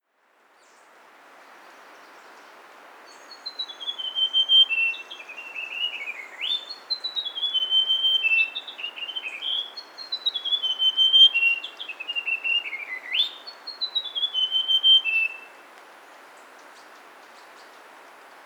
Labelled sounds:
Russet-crowned Warbler (Myiothlypis coronata)
- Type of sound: duet, song
- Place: Tandayapa Bird Lodge, Tandayapa Valley, Pichincha, Ecuador
- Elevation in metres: 1700
- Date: 2015-02-22 09:30
- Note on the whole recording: Sennheiser ME66 +FEL 3.5 MX + Sony M10; high-pass filter (1500Hz, 6dB)